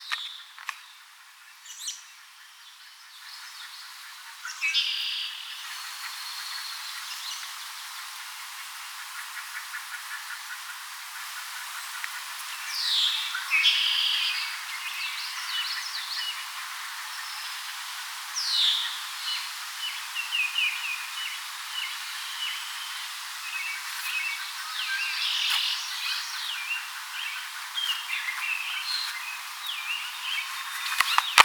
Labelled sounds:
Red-winged Blackbird (Agelaius phoeniceus)
- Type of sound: alarm call, song
- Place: New Jersey (near Scotch Plains), Union County, New Jersey, United States
- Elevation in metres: 10
- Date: 2017-06-09 10:00
- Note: Kang-ka-ree call